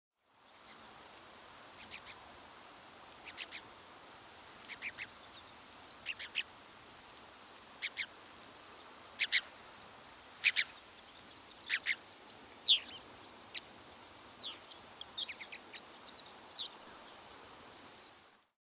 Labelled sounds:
Black Rosy Finch (Leucosticte atrata)
- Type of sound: flight call
- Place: Beartooth Pass area, Carbon County, Montana, United States
- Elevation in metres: 3100
- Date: 2015-06-03 09:32
- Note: one bird all in flight alpine tundra